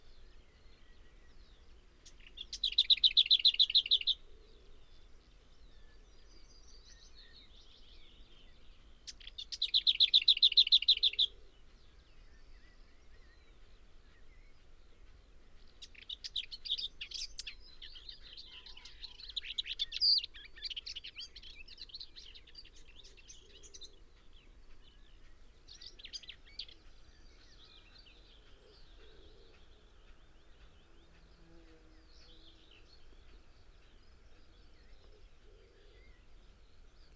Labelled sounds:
Lesser Whitethroat (Curruca curruca)
- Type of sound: song
- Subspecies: curruca
- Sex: male
- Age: adult
- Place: Ryedale District (near West Lutton), North Yorkshire, England, United Kingdom
- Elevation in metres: 100
- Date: 2020-05-25 07:11
- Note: Lesser whitethroat song ... dpa 4060s in parabolic to MixPre3 ... not edited ... background noise ... field irrigation system chuffing away in the background